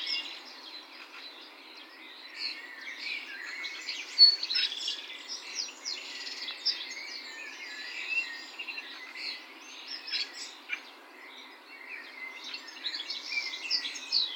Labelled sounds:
European Goldfinch (Carduelis carduelis)